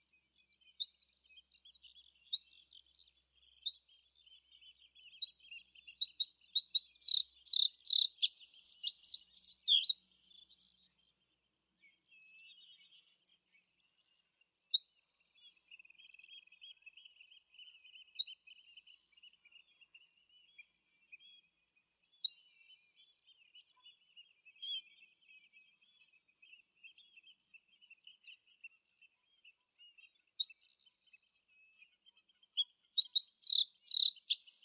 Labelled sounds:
Bluethroat (Luscinia svecica)